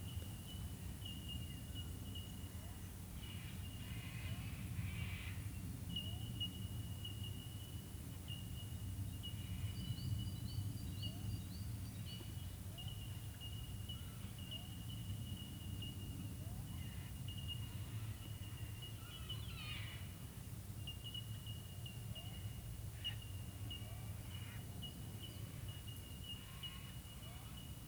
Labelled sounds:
Bell Miner (Manorina melanophrys)
- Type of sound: call